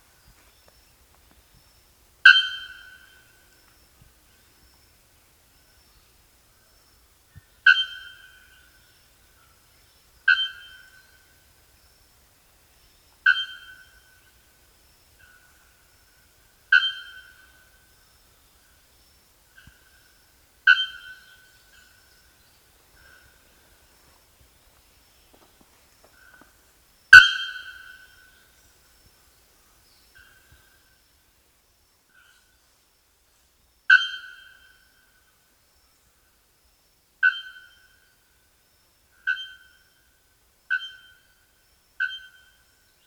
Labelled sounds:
Bare-throated Bellbird (Procnias nudicollis)
- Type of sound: song